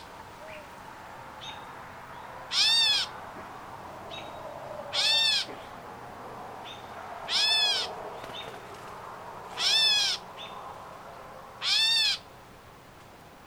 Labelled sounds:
Grey Catbird (Dumetella carolinensis)
- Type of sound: alarm call